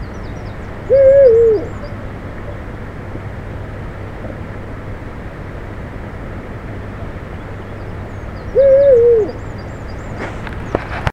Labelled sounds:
Eurasian Eagle-Owl (Bubo bubo)